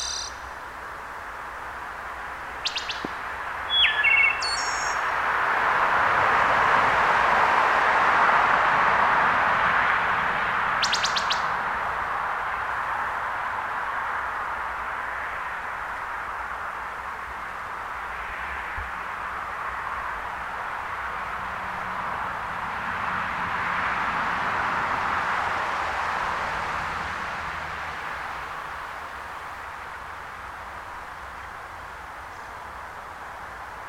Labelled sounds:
Wood Thrush (Hylocichla mustelina)
- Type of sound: song